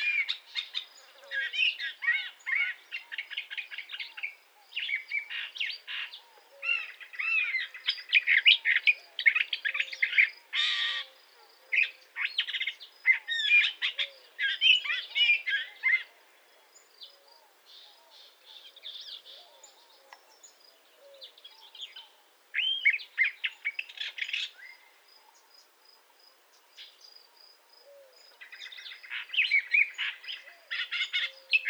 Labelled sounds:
Crissal Thrasher (Toxostoma crissale)
- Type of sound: song